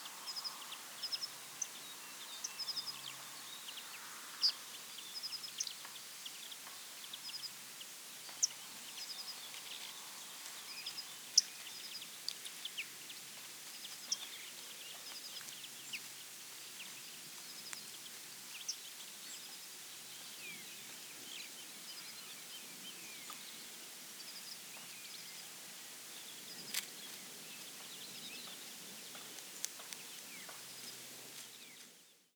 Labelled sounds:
Dunnock (Prunella modularis)
- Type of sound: flight call